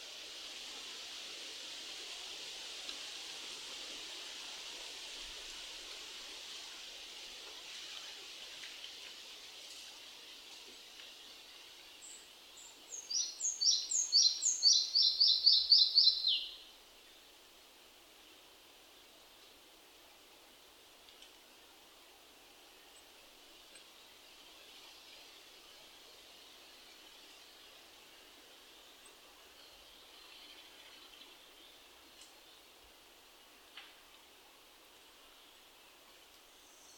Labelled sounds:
Red-breasted Flycatcher (Ficedula parva)
- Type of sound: song